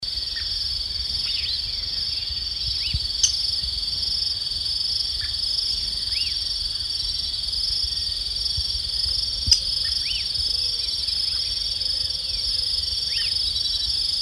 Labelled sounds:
Maranon Crescentchest (Melanopareia maranonica)
- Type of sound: call
- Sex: female
- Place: Zamora-Chinchipe: SE Zumba: turnoff to Chito on La Chonta - El Chorro road, Ecuador
- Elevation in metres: 1150
- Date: 2003-02-09 06:50